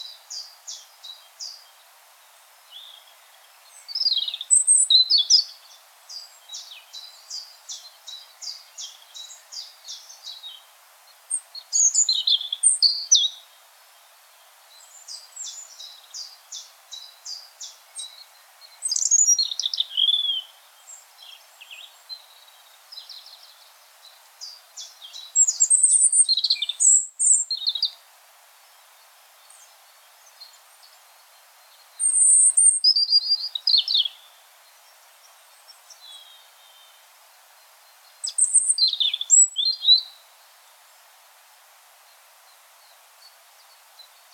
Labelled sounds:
European Robin (Erithacus rubecula)
- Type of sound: song